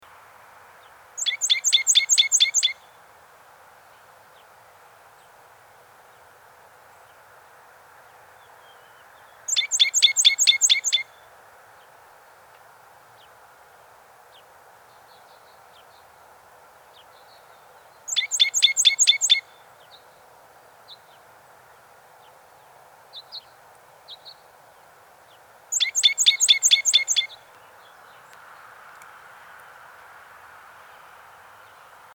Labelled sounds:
Canyon Towhee (Melozone fusca)
- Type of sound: song
- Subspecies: mesata
- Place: Pueblo Lake State Park, Pueblo Co., Colorado, United States
- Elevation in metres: 1500
- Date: 2015-04-20 07:37